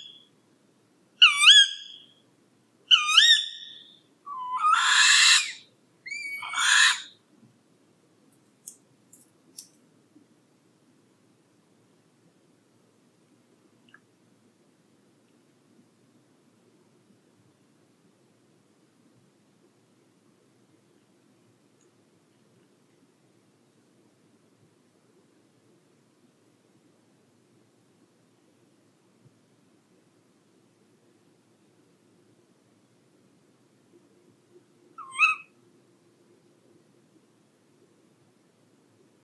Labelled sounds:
Tawny Owl (Strix aluco)
- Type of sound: call